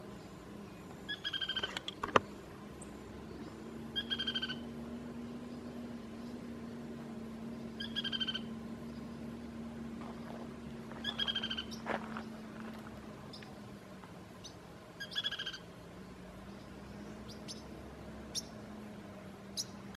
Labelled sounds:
Dark-breasted Spinetail (Synallaxis albigularis)
- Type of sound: song
- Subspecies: rodolphei
- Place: V/ San Antonio Mocoa, Putumayo, Colombia
- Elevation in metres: 1000
- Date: 2016-01-12 10:00